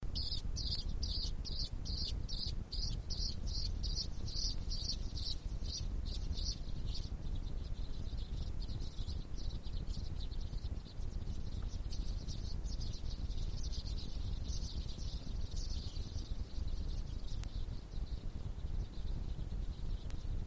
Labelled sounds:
Pied Kingfisher (Ceryle rudis)
- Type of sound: call, song
- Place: Lake Victoria Serena Resort, Kyadondo, Mpigi, Central Region, Uganda
- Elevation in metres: 1200
- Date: 2014-06-17 10:00
- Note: Flock of 20 Pied kingfishers. Nesting holes in embankment